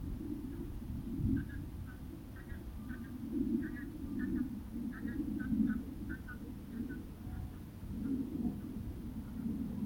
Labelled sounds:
Taiga Bean Goose (Anser fabalis)
- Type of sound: call, flight call
- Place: Great Britain (near Slamannan), Falkirk, Scotland, United Kingdom
- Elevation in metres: 160
- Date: 2018-12-20 09:30
- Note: No modification to recording. Bird was flying in to field with other birds - recording made from some distance (car parked on public road) due to the requirement to minimise disturbance